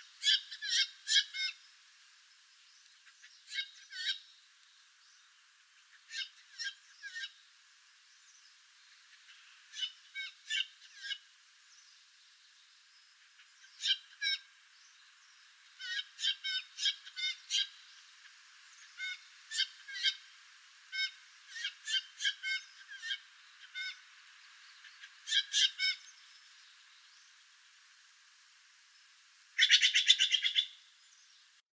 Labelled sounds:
Steller's Jay (Cyanocitta stelleri)
- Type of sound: call